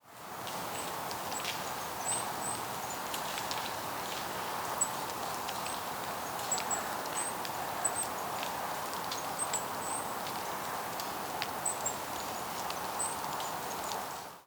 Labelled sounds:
Goldcrest (Regulus regulus)
- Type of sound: call, high pitched contact call
- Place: Gemeinde Röns (near Röns), Feldkirch District, Vorarlberg, Austria
- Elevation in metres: 600
- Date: 2021-11-27 08:50
- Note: mixed species flock at forest edge (mainly spruce), focus on Goldcrest, other species in the flock: Crested Tit, Coal Tit, Common Treecreeper